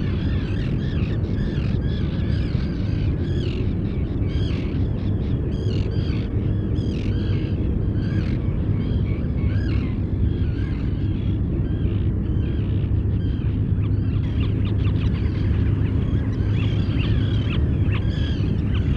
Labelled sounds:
Semipalmated Plover (Charadrius semipalmatus)
- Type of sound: call